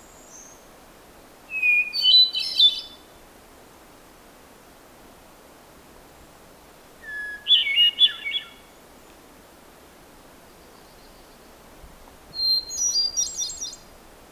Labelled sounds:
Hermit Thrush (Catharus guttatus)
- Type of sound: song